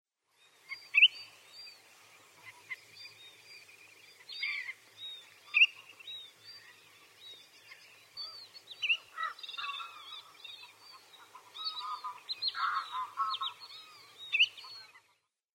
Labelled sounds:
Spotted Redshank (Tringa erythropus)
- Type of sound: flight call
- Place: Hjälstaviken, Uppland, Sweden
- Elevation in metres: 50
- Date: 2011-07-12 21:00